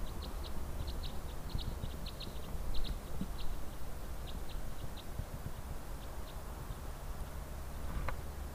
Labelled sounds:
Red Crossbill (Loxia curvirostra)
- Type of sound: flight call
- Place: Gmina Żytno (near Żytno), Powiat radomszczański, województwo łódzkie, Poland
- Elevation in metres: 240
- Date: 2020-01-03 08:30